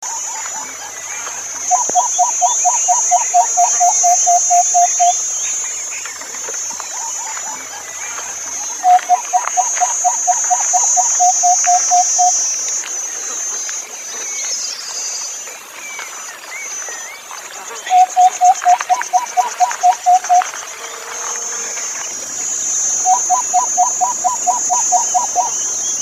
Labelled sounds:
Acacia Pied Barbet (Tricholaema leucomelas)
- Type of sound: song
- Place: Olifants Lookout, Kruger National Park, South Africa
- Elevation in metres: 170
- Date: 2011-10-21